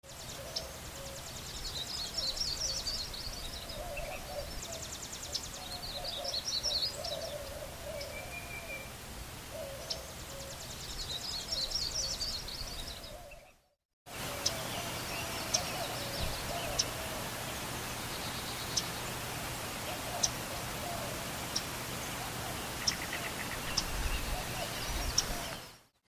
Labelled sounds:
Myrtle Warbler (Setophaga coronata)
- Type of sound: call, song
- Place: Garner St Pk, Uvalde Co., TX, United States
- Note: 'Myrtle' Warbler